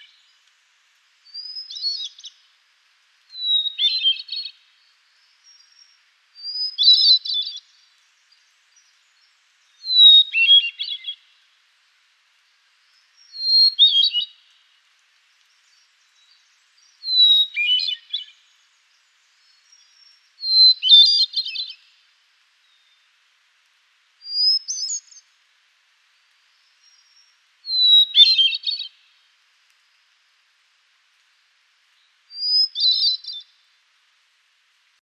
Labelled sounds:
Hermit Thrush (Catharus guttatus)
- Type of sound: song